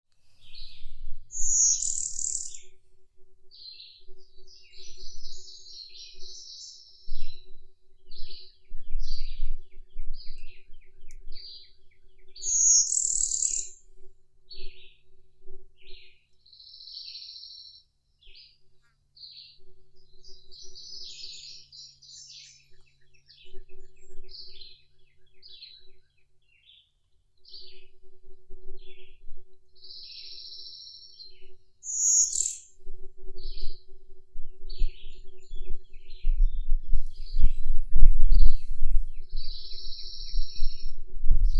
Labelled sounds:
Blue-winged Warbler (Vermivora cyanoptera)
- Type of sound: song
- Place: Hamilton, Hamilton Division, Ontario, Canada
- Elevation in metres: 190
- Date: 2020-06-28 11:00